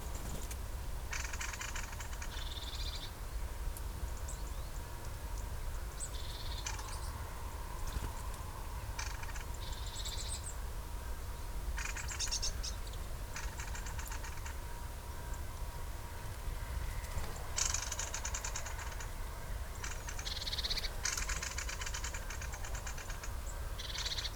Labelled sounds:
Mistle Thrush (Turdus viscivorus)
- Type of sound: call